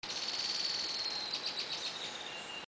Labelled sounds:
Greenish Tyrannulet (Phyllomyias virescens)
- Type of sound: song
- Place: Brazil RPPN Prima Luna, Nova Trento, Santa Catarina, Brazil
- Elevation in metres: 350
- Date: 2010-05-10 7:00